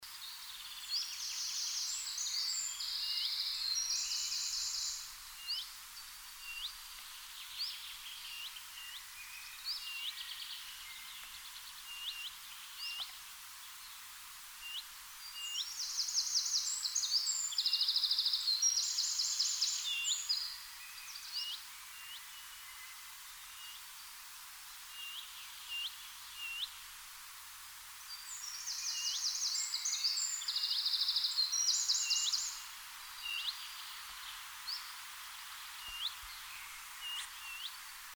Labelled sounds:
Eurasian Wren (Troglodytes troglodytes)
- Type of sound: song
- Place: Meadow Nannhofen, Oberbayern, Bayern, Germany
- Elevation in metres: 550
- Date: 2017-05-01 21:00
- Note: Same recording as XC389113. Editing: High-pass filter, cutoff frequency 1kHz, some amplification. Equipment: Olympus WS-822 digital recorder with Audio-technica ATR 6550 shotgun